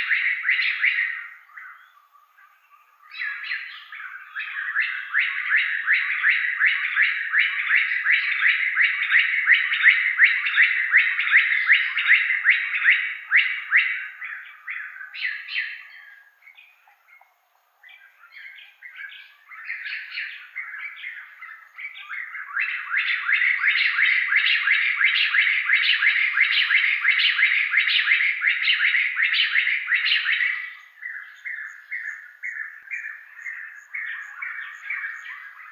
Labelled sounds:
Stone Partridge (Ptilopachus petrosus)
- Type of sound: song